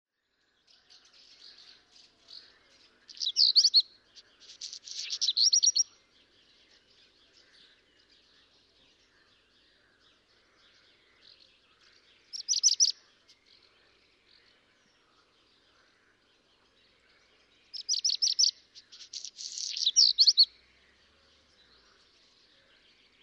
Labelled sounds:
Black Redstart (Phoenicurus ochruros)
- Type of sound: song
- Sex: male
- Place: Gmina Białowieża (near Białowieża), hajnowski, podlaskie, Poland
- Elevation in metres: 150
- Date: 2018-05-11 08:00
- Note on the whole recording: Male singing from rooftop with frogs and House Martins Delichon urbicum in background